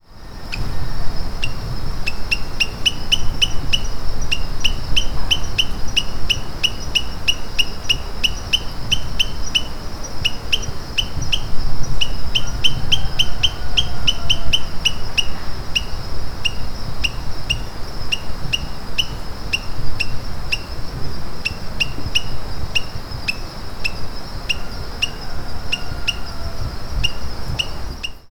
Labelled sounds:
Eared Pygmy Tyrant (Myiornis auricularis)
- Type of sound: call
- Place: Fachinal, Misiónes, Argentina
- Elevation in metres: 170
- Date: 2016-05-02 10:00
- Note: En borde de selva, estrato bajo y medio, un individuo vocalizando insistentemente